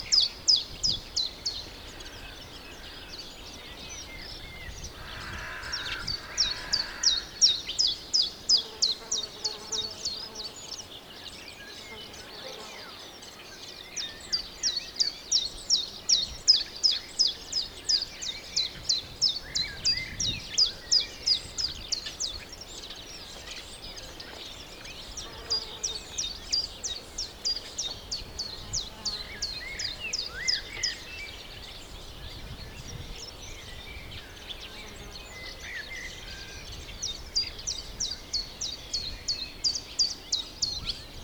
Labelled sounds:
Common Chiffchaff (Phylloscopus collybita)
- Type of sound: song
- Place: Gedser, Danmarksgade, Denmark
- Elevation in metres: 8
- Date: 2017-05-21 07:57
- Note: Volume increase applied